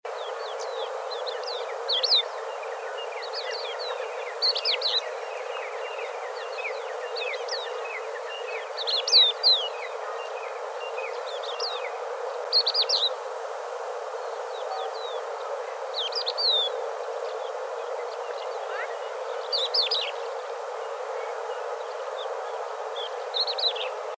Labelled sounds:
Crested Lark (Galerida cristata)
- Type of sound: call
- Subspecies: chendoola
- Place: Sultanpur Bird Sanctuary, India
- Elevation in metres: 220
- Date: 2013-01-30 07:50
- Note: Same bird(s) as on XC149367